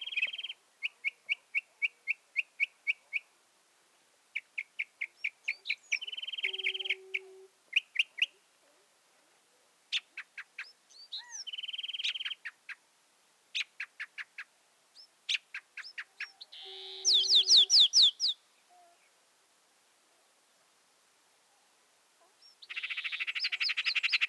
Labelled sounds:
Northern Mockingbird (Mimus polyglottos)
- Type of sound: song